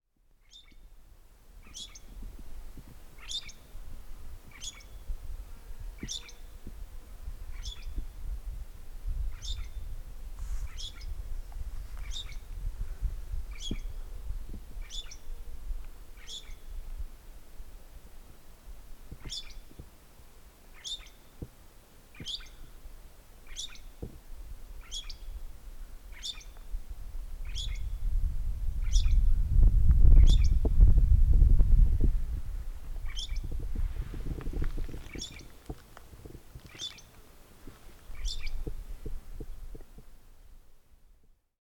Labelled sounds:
Great Grey Shrike (Lanius excubitor)
- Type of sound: song
- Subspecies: aucheri
- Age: adult
- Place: Wadi near Masafi, Ras al Khaimah, United Arab Emirates
- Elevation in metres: 550
- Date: 2021-11-26 07:30
- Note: Song from isolated tree in wadi. Same bird as featured in XC695054